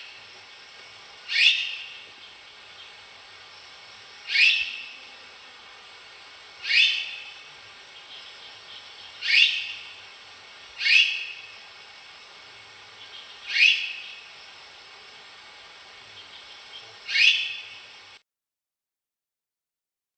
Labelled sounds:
White-winged Magpie (Urocissa whiteheadi)
- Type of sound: song